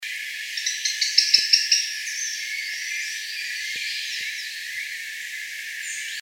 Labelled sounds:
Buff-breasted Tody-Tyrant (Hemitriccus mirandae)
- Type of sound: song
- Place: Serra de Baturité, Ceará, Brazil
- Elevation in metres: 600
- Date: 2006-01-06 08:15
- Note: This phrase was repeated only once every several minutes